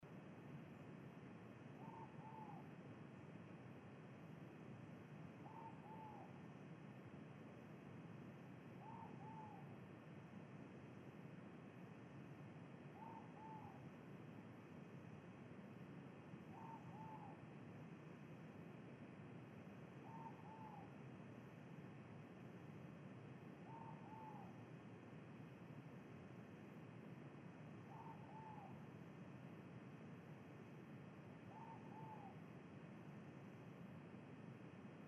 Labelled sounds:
Ivory-breasted Pitta (Pitta maxima)
- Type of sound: song
- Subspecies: morotaiensis
- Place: Morotai, km5 north of Sidowa, Moluccas, Indonesia
- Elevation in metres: 170
- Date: 2014-09-08 08:28
- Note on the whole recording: bird "4". Same bird as XC196623